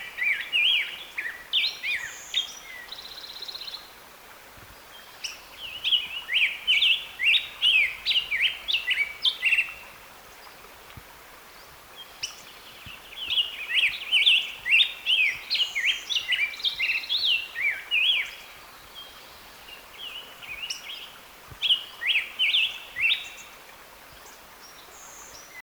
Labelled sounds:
Black-headed Grosbeak (Pheucticus melanocephalus)
- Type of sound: song